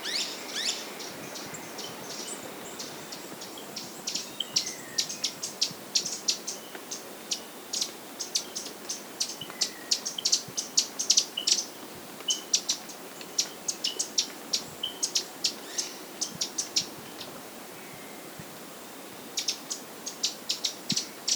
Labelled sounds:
Pale-legged Warbler (Myiothlypis signata)
- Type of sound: call